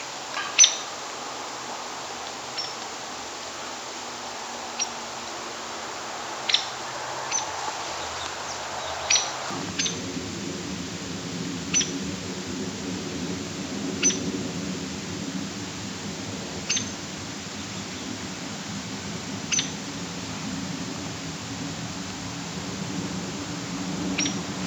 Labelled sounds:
Hairy Woodpecker (Leuconotopicus villosus)
- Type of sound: call
- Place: Sandia Park, Bernalillo County, New Mexico, United States
- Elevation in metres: 2300
- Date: 2016-02-26 17:00
- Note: Cibola NF Doc Long Picnic Area. Recording clipped, noise reduced and amplified